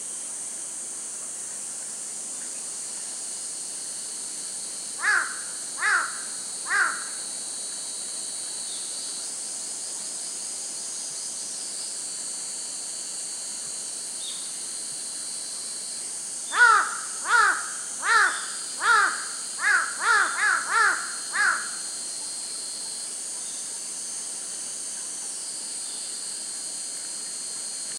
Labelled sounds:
Large-billed Crow (Corvus macrorhynchos)
- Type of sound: call